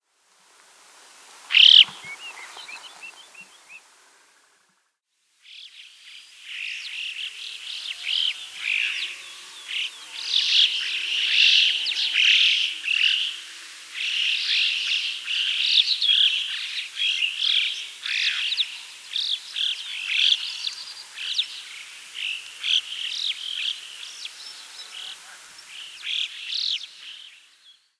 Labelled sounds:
Alpine Chough (Pyrrhocorax graculus)
- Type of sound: call, flight call
- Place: Malga San Giorgio, Lessinia, Verona, Veneto, Italy
- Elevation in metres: 1500
- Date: 2013-05-12 11:30
- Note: single call and calls of a large flock high in the sky